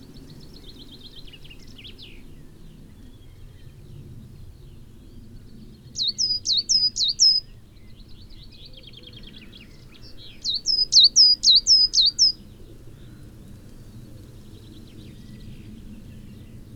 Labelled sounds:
Coal Tit (Periparus ater)
- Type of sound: song